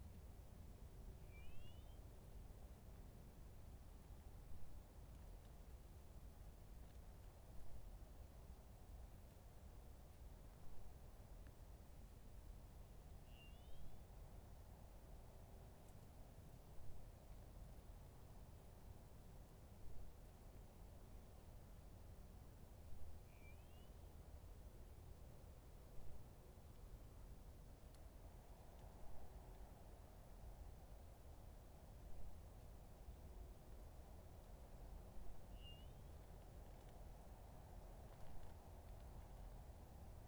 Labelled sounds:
Dupont's Lark (Chersophilus duponti)
- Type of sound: call